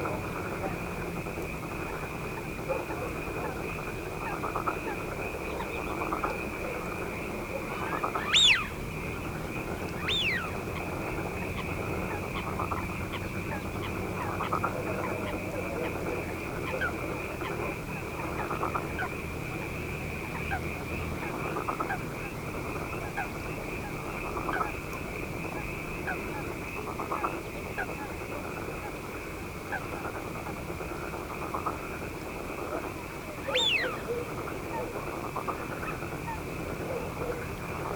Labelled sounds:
Eurasian Wigeon (Mareca penelope)
- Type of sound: call